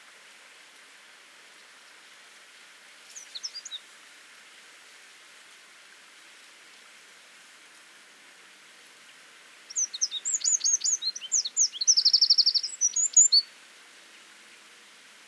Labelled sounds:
Eurasian Wren (Troglodytes troglodytes)
- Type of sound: song